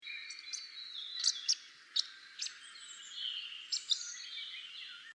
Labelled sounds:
Eurasian Woodcock (Scolopax rusticola)
- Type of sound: call
- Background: (Achtergrond: Merel)
- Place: Waharday, Luxembourg, Belgium
- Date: 2007-05-12 21:20
- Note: two birds in flight